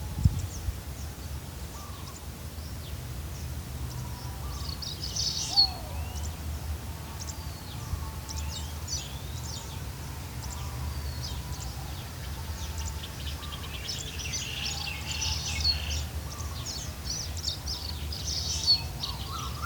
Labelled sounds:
Asian Golden Weaver (Ploceus hypoxanthus)
- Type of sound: song